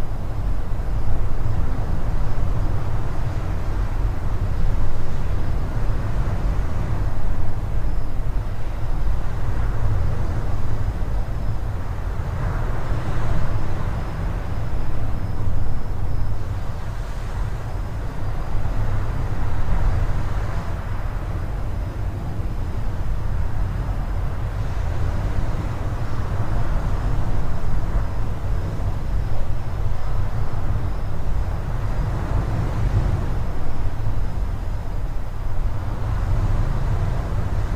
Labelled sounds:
White-rumped Swift (Apus caffer)